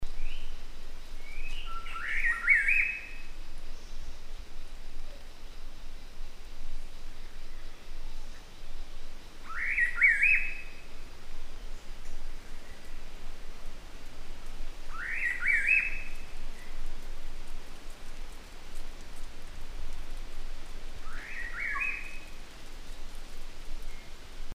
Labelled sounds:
Malayan Laughingthrush (Trochalopteron peninsulae)
- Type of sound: song
- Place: Fraser's Hill, Pahang, Malaysia
- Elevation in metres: 1200
- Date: 2011-06-11 09:05
- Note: sometimes placed in genus Trochalopteron